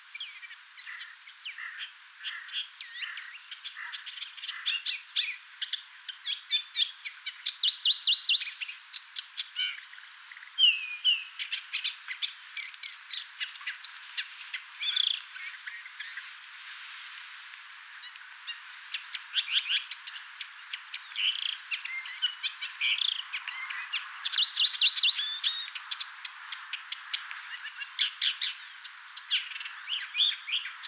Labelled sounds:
Thick-billed Warbler (Arundinax aedon)
- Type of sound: song
- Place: Baikal Ringing Station, Tankhoy, Irkutsk, Russian Federation
- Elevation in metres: 440
- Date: 2018-06-08 06:35